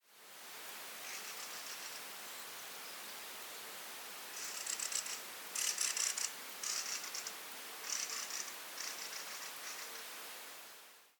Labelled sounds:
Mistle Thrush (Turdus viscivorus)
- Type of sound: call, flight call
- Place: Verrayes (near Lauzon), Valle d'Aosta, Valle d'Aosta, Italy
- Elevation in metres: 1500
- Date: 2021-01-31 07:09